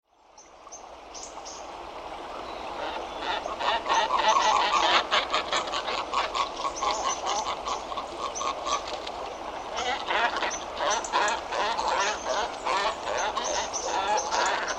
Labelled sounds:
Great Cormorant (Phalacrocorax carbo)
- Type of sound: alarm call, call
- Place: Sisalde, Ames, A Coruña, Galicia, Spain
- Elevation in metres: 30
- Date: 2023-02-02 18:30